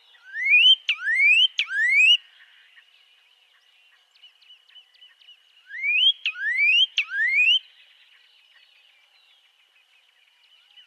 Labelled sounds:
Pyrrhuloxia (Cardinalis sinuatus)
- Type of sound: song